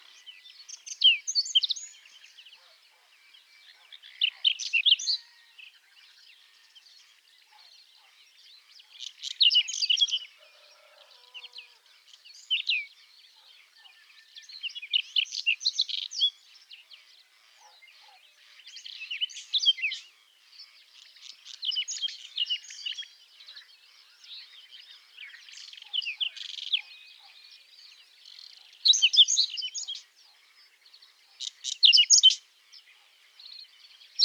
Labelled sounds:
Whinchat (Saxicola rubetra)
- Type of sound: song
- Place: Soulaire-et-Bourg, Maine-et-Loire, Pays de la Loire, France
- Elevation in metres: 20
- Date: 2019-05-26 04:00